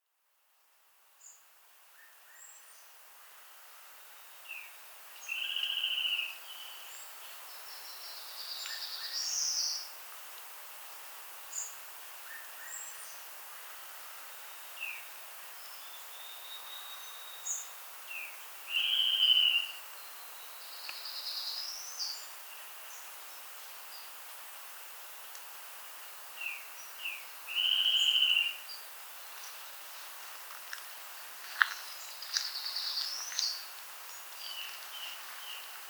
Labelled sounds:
Spillmann's Tapaculo (Scytalopus spillmanni)
- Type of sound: song
- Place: Reserva Rio Blanco, Manizales, Colombia
- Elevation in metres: 2600
- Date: 2022-07-06 09:48